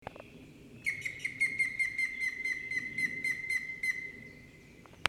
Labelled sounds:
Grey-headed Woodpecker (Picus canus)
- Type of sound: song
- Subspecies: canus
- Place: Hemmental, Schleitheim, Schaffhausen, Switzerland
- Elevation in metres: 900
- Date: 2019-04-19 08:30